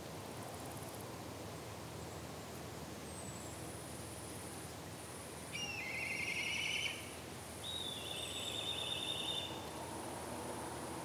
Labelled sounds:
Black Kite (Milvus migrans)
- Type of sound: call